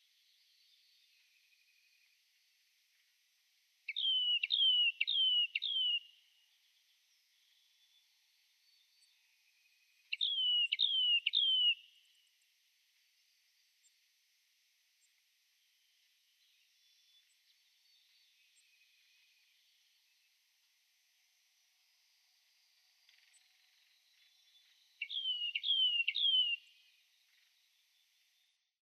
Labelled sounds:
Rock Wren (Salpinctes obsoletus)
- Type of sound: song